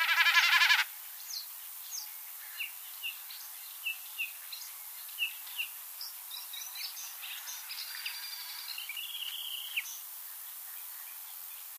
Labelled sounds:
Common Snipe (Gallinago gallinago)